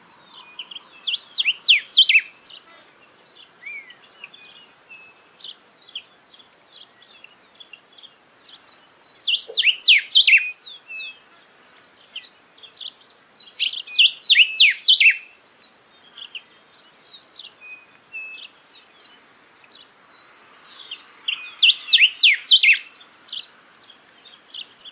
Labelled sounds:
Golden-billed Saltator (Saltator aurantiirostris)
- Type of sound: call, song
- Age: adult
- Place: Uruguaiana, Rio Grande do Sul, Brazil
- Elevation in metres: 60
- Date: 2021-11-02 13:56